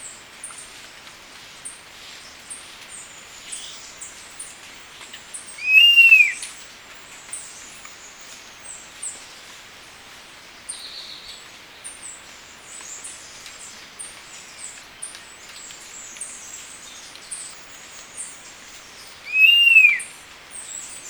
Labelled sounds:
Scaled Fruiteater (Ampelioides tschudii)
- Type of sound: song